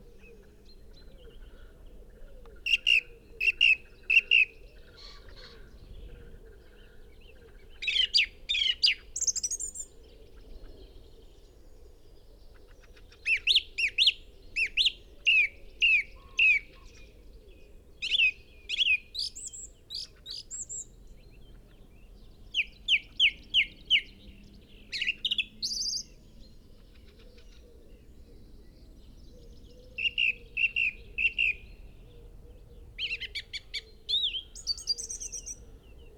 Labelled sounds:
Song Thrush (Turdus philomelos)
- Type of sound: song
- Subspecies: clarkei
- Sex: male
- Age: adult
- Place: Ryedale District (near Helperthorpe), North Yorkshire, England, United Kingdom
- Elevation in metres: 80
- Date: 2020-03-25 05:37
- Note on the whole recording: Song thrush song ... dpa 4060s in parabolic to MixPre3 ... not filtered ... background noise